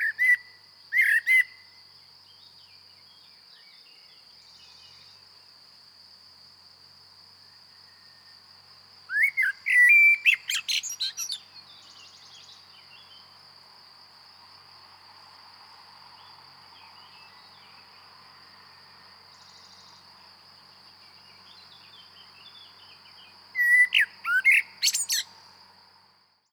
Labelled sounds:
Common Blackbird (Turdus merula)
- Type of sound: song